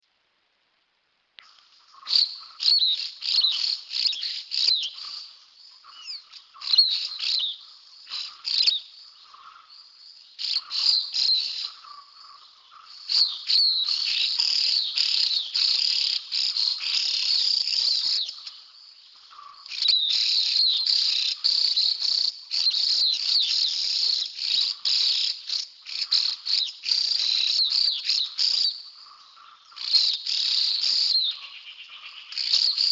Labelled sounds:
Wayanad Laughingthrush (Pterorhinus delesserti)
- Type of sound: call, song
- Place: Periyar, India
- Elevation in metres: 700
- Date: 2008-02-10 16:00
- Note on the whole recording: A group of 12 numbers birds foraging on the ground under the Strobilanthus spp